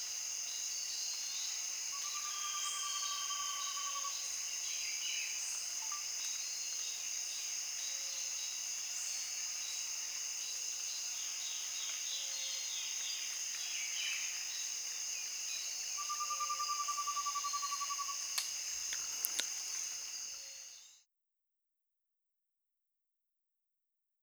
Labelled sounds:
Amazonian Pygmy Owl (Glaucidium hardyi)
- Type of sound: song